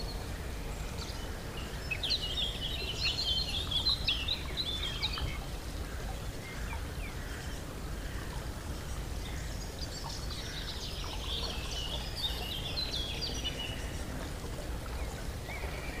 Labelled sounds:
Eurasian Blackcap (Sylvia atricapilla)
- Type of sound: song, subsong
- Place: Roosendaal, Roosendaal, Noord-Brabant, Netherlands
- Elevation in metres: 0
- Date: 2020-06-01 07:10
- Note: De opname is niet aangepast